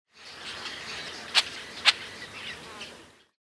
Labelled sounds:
Tricolored Blackbird (Agelaius tricolor)
- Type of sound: flight call
- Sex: female
- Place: Jacumba Hot Springs, pond and marsh, San Diego County, California, United States
- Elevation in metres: 850
- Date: 2015-04-19 10:31